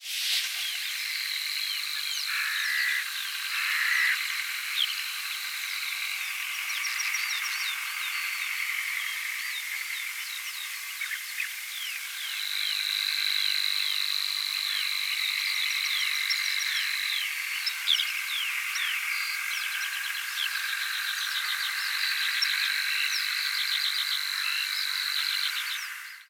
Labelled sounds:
Savi's Warbler (Locustella luscinioides)
- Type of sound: song
- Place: Inre Stockviken, Gotland, Sweden
- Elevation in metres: 0
- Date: 2014-04-28 18:00